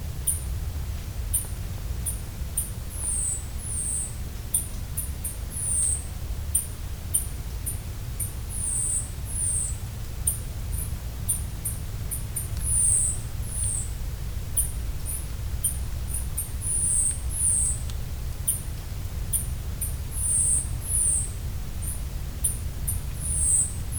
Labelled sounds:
Pectoral Sparrow (Arremon taciturnus)